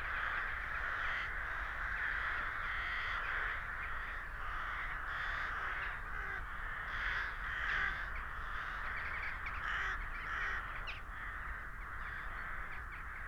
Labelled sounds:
Rook (Corvus frugilegus)